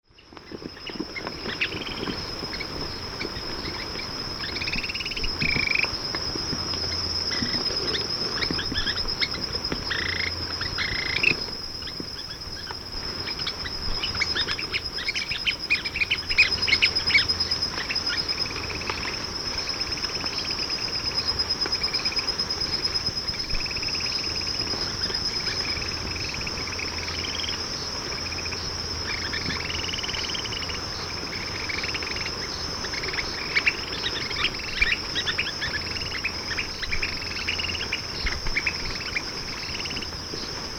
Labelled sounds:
Yellow Tyrannulet (Capsiempis flaveola)
- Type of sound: call
- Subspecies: magnirostris
- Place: Guayas: 13.5 km N Salanguillo, Ecuador
- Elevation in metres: 620
- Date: 1992-07-18 08:45